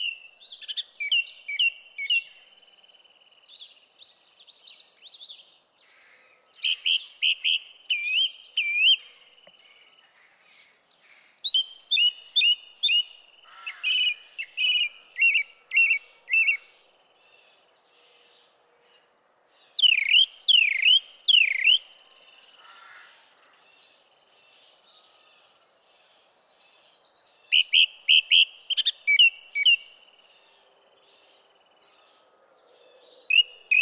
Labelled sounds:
Song Thrush (Turdus philomelos)